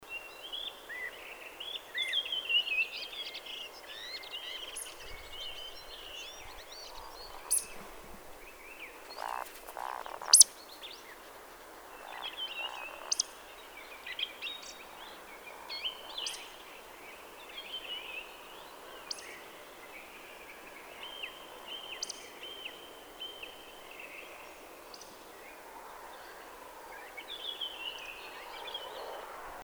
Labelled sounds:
Eurasian Woodcock (Scolopax rusticola)
- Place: Karula rahvuspark (NP) Estonia, Estonia
- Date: 2010-05-01 20:00